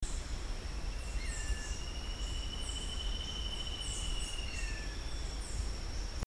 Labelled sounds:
Spot-backed Antshrike (Hypoedaleus guttatus)
- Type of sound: song
- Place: RPPN Prima Luna, Nova Trento, Santa Catarina, Brazil
- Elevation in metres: 500
- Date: 2010-01-19